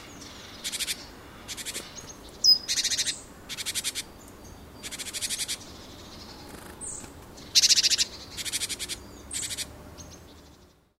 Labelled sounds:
Great Tit (Parus major)
- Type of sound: call